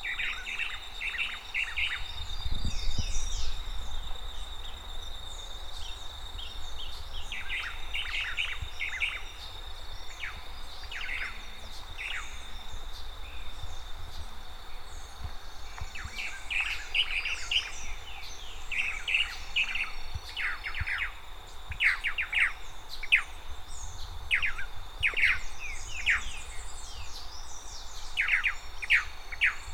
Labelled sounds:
Blue Manakin (Chiroxiphia caudata)
- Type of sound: song